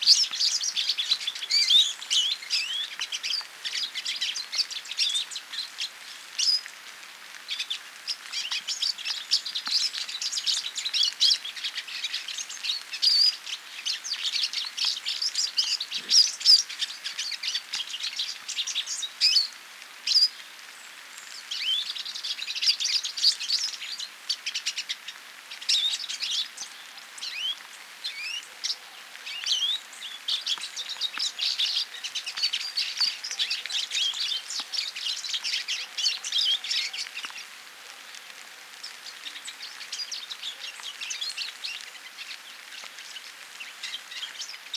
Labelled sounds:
Black-chinned Siskin (Spinus barbatus)